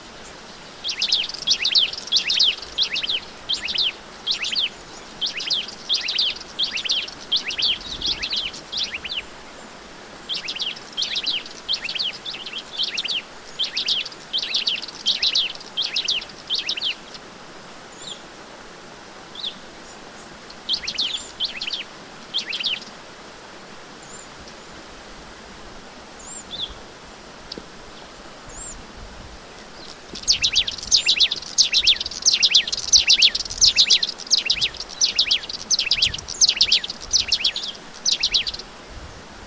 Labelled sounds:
Chubb's Cisticola (Cisticola chubbi)
- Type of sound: duet
- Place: Bufumbira (near Kanaba), Wilaya ya Kisoro, Mkoa wa Magharibi, Uganda
- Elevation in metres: 2300
- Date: 2005-11-21 14:00